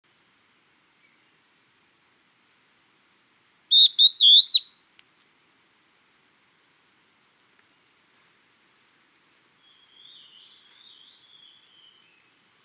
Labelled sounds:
Stripe-backed Antbird (Myrmorchilus strigilatus)
- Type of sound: song
- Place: Palmeiras, Chapada Diamantina, Bahia., Brazil
- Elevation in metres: 750
- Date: 2002-07-17 09:48
- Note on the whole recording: caatinga - same pair as in XC80252, after playback